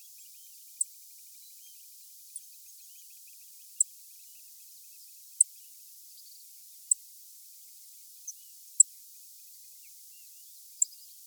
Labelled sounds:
Savannah Sparrow (Passerculus sandwichensis)
- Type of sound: call